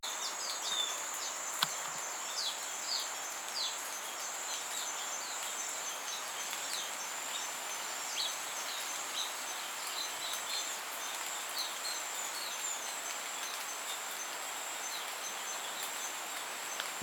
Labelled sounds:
Vanuatu White-eye (Zosterops flavifrons)
- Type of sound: call
- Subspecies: efatensis
- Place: Ilvualam, Vanuatu
- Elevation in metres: 5
- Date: 2020-12-07 08:34